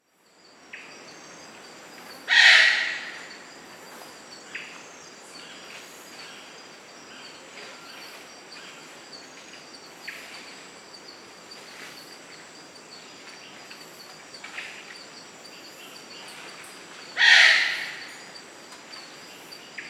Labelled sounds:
Eclectus Parrot (Eclectus roratus)
- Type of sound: call
- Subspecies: macgillivrayi
- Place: Cook's Hut Camping Area, Iron Range National Park, Queensland, Australia
- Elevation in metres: 40
- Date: 2018-08-29 17:30